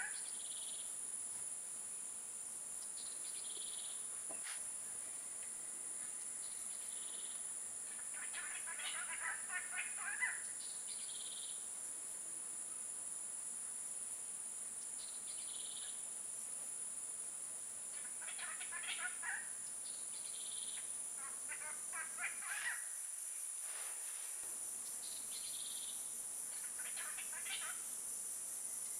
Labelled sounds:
Chattering Cisticola (Cisticola anonymus)
- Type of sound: call, song
- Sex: male
- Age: adult
- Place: Lobeke National park, Petite Savana, platform, Cameroon
- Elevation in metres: 420
- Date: 2019-03-14 09:30
- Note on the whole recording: More cuts of this cisticola endemic to the congo basin. It seems to be common in Lobeke